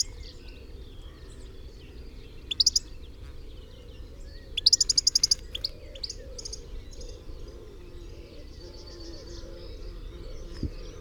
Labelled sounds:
European Goldfinch (Carduelis carduelis)